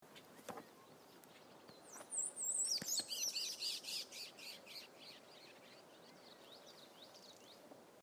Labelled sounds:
Abert's Towhee (Melozone aberti)
- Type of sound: call
- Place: Yuma East Wetlands, Yuma, Arizona, United States
- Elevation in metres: 40
- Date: 2016-04-30 06:00